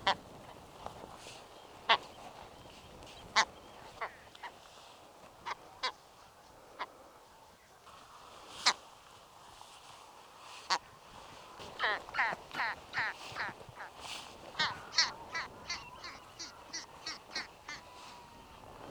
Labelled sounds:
Great Skua (Stercorarius skua)